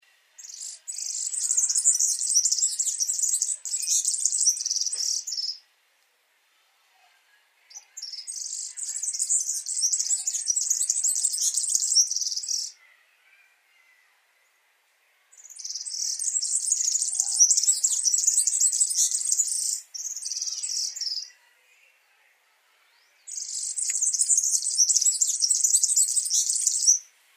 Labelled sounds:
European Serin (Serinus serinus)
- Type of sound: song
- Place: Esparreguera, Catalonia, Spain
- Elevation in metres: 200
- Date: 2012-03-23 17:30